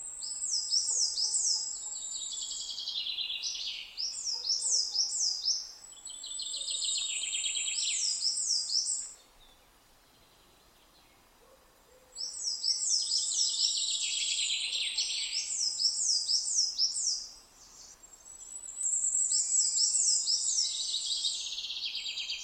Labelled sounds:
Coal Tit (Periparus ater)
- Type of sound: song
- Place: Margem do Rio Minho, Vila Nova de Cerveira, Viana do Castelo, Portugal
- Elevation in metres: 0
- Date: 2023-05-27 11:29